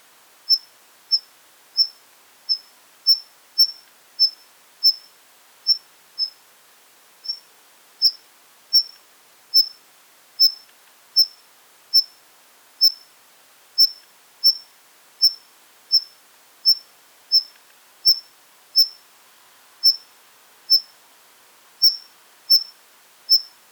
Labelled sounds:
Daurian Redstart (Phoenicurus auroreus)
- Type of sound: call